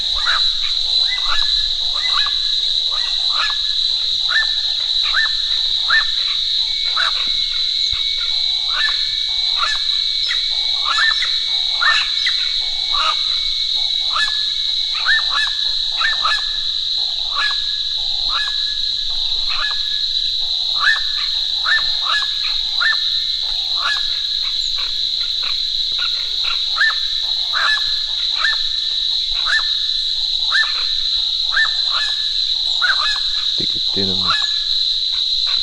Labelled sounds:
Plain Chachalaca (Ortalis vetula)
- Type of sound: call
- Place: Cristo Rey, Cayo District, Belize
- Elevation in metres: 190
- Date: 2023-04-25 05:23